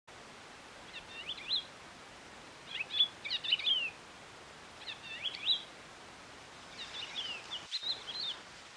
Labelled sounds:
Thekla's Lark (Galerida theklae)
- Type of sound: flight call
- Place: ruta del agua, guillena, sevilla, andalucía, Spain
- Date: 2015-06-03
- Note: Galerida Theklae se diferencia muy poco físicamente de Galerida Cristata en el aspecto físico, las mejores formas de distinguirla son por el hábitat y por las vocalizaciones. Bosque mediterráneo con acebuches, algunos pinos y algunas quercíneas. hay buen matorral de sotobosque y el suelo es rocoso y escarpado